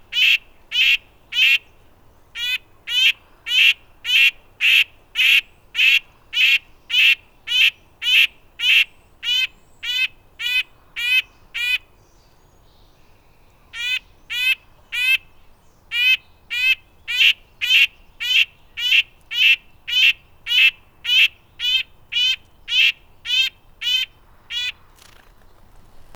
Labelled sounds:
Red-breasted Nuthatch (Sitta canadensis)
- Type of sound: song?